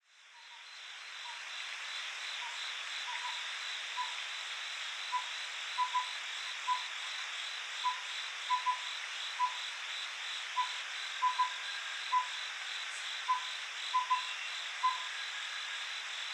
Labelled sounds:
Collared Owlet (Taenioptynx brodiei)
- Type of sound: song
- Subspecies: brodiei
- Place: 圣堂山风景区(SenTongSan Senic Area), Laibin, Guangxi, China
- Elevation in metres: 1700
- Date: 2022-07-28 05:39